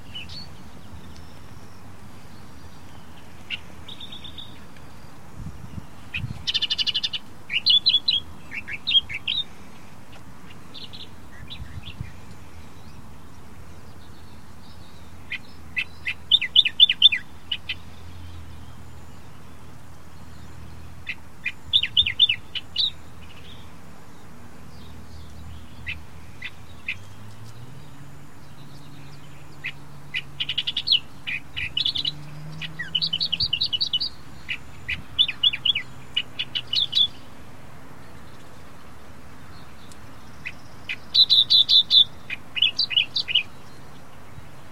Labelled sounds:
Australian Reed Warbler (Acrocephalus australis)
- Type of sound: song